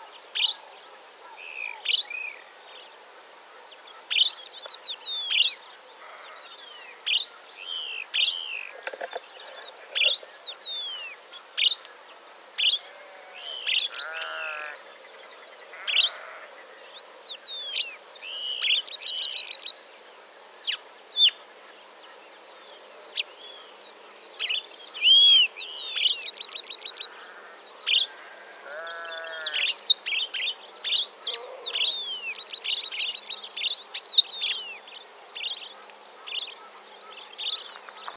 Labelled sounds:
Agulhas Long-billed Lark (Certhilauda brevirostris)
- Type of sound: song